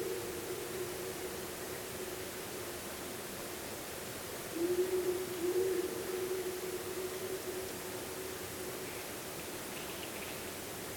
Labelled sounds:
Powerful Owl (Ninox strenua)
- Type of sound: song
- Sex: female, male
- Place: Blue Mountains National Park South, New South Wales, Australia
- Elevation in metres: 600
- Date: 2015-05-17 18:30
- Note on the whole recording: Pair calling just after dusk